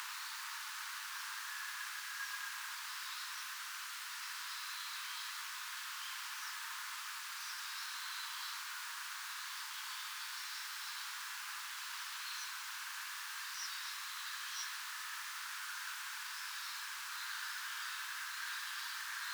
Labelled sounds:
Tree Pipit (Anthus trivialis)
- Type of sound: flight call, nocturnal flight call
- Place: Aljarafe (near Sanlúcar la Mayor), Sevilla, Andalucía, Spain
- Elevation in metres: 140
- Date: 2023-03-30 06:00
- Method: in the hand